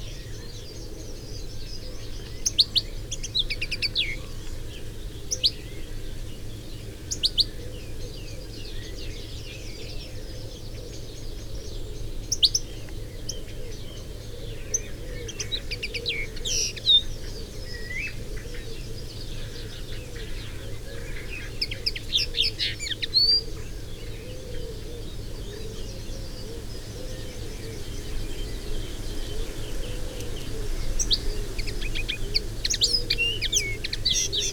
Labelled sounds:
Common Linnet (Linaria cannabina)
- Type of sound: song